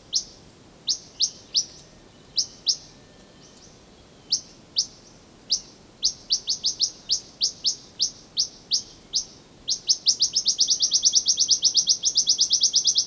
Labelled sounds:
Chinese Leaf Warbler (Phylloscopus yunnanensis)
- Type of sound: song